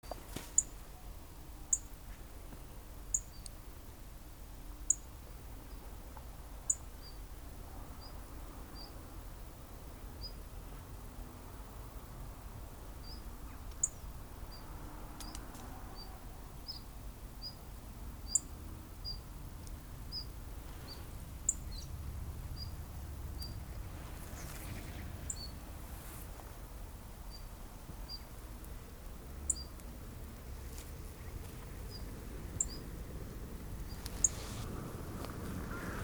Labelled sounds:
Rustic Bunting (Emberiza rustica)
- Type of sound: call
- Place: Novocheboksarsk, gorod Novocheboksarsk, Chuvashia, Russian Federation
- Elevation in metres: 60
- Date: 2013-09-14 09:30